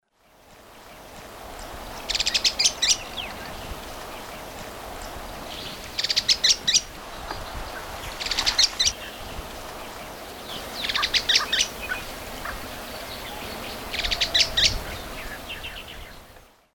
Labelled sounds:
Necklaced Spinetail (Synallaxis stictothorax)
- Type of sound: song
- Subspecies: stictothorax
- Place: Guayas: Colinas de Engunga, Ecuador
- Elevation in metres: 50